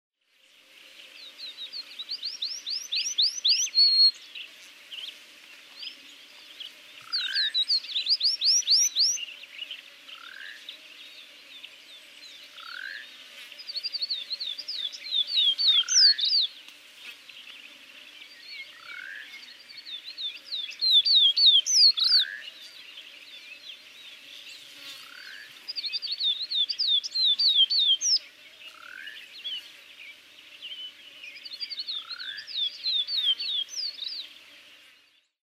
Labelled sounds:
Southern Grosbeak-Canary (Crithagra buchanani)